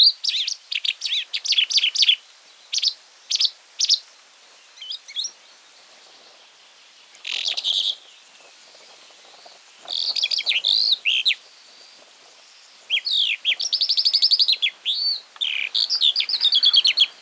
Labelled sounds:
Calandra Lark (Melanocorypha calandra)
- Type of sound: song
- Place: Aljarafe (near Isla Mayor), Sevilla, Andalucía, Spain
- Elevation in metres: 0
- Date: 2018-05-07 09:00